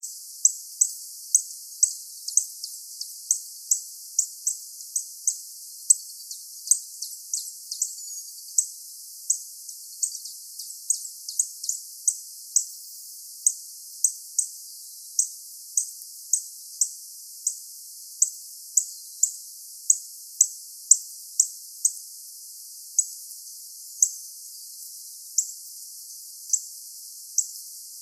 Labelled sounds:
Northern Cardinal (Cardinalis cardinalis)
- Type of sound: call
- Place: 1, Charlotte (near Charlotte), Mecklenburg, North Carolina, United States
- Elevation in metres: 190
- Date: 2013-04-25 10:00
- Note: In the trees of a garden in a residential area (suburbs of Charlotte). Thanks in advance for your opinions. Bernard BOUSQUET Determination : Nathan Pieplow, Nick Komar